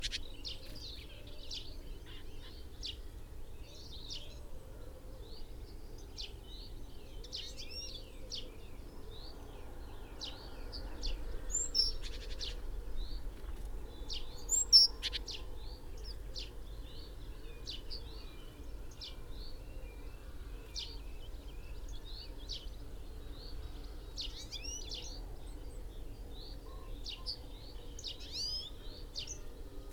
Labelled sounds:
Great Tit (Parus major)
- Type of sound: call
- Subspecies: newtoni
- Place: Ryedale District (near Helperthorpe), North Yorkshire, England, United Kingdom
- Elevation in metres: 80
- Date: 2018-05-11 05:40